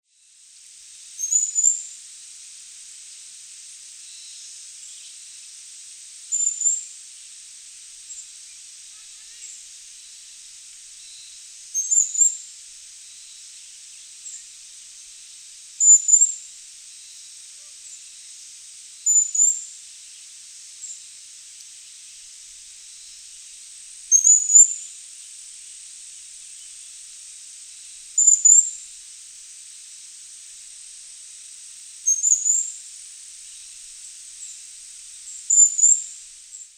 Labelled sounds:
Grey-sided Flowerpecker (Dicaeum celebicum)
- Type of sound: song
- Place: Toraut, Sulawesi, Indonesia
- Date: 2008-09-30